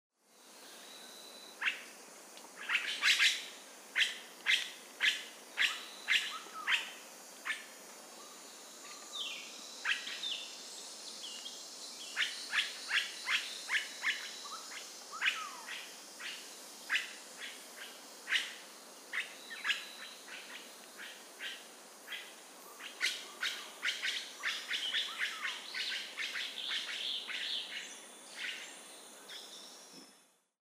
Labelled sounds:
Red-rumped Cacique (Cacicus haemorrhous)
- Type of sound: call, song
- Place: Intervales State Park. Carmo road, Brazil
- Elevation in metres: 900
- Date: 2013-12-27 10:00